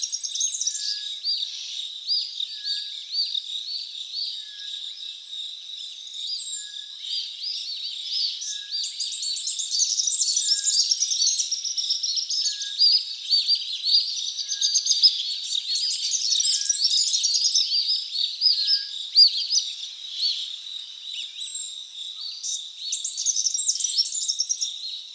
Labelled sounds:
Alpine Swift (Tachymarptis melba)
- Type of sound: flight call